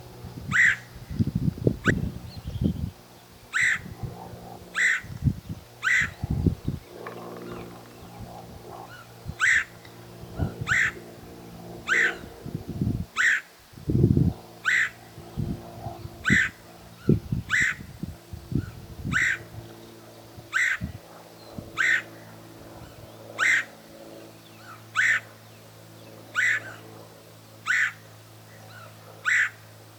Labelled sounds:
Red-headed Woodpecker (Melanerpes erythrocephalus)
- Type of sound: call
- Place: Payne's Creek Historic State Park, Bowling Green, Hardee County, Florida, United States
- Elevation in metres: 20
- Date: 2014-05-09 10:00
- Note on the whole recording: Natural vocalizations Recorded using Nokia Lumia 635 with Audio Recorder HiFi app; edited with Audacity: high-pass filter, noise reduction, and volume amplification Open scrub habitat with oak and palmetto, clear skies, no wind, 30°C